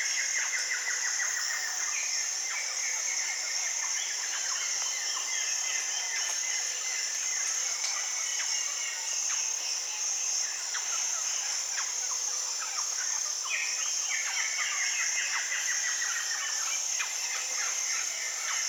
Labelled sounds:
Rufous Twistwing (Cnipodectes superrufus)
- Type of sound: song